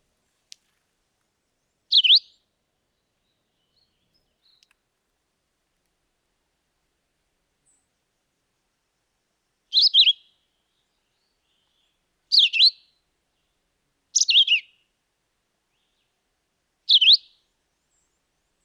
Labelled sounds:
Philadelphia Vireo (Vireo philadelphicus)
- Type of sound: song